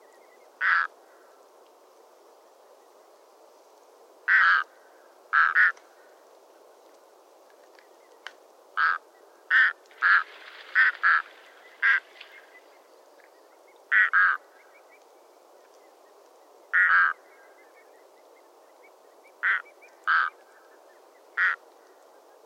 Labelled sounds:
Red-throated Loon (Gavia stellata)
- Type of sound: call
- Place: Balsnes, Tromsø, Troms, Norway
- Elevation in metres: 0
- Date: 2017-07-08 07:30
- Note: 2 birds displaying on sea, sometimes chaseing and splashing water. Zoom H5 and Telinga Stereo in parabola